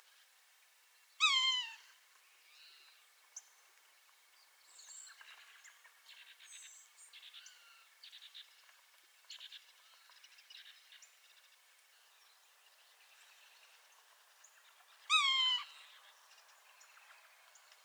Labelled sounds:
Red-naped Sapsucker (Sphyrapicus nuchalis)
- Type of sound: call
- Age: adult
- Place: Silver Creek, Cave Creek Canyon, Cochise County, Arizona, United States
- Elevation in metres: 1500
- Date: 2022-11-02 08:12
- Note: two calls from a wintering bird